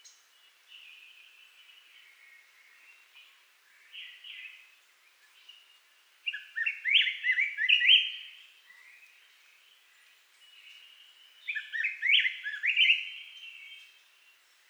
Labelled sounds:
Yellow Grosbeak (Pheucticus chrysopeplus)
- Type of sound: song